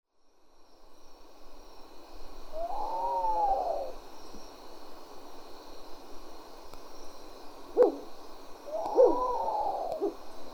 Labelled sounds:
Mottled Owl (Strix virgata)
- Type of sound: begging call, song
- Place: Metapán, Santa Ana, El Salvador
- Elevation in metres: 1400
- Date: 2016-04-12 09:30
- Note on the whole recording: Apparently a juvenile begging to one parent. Amplified recording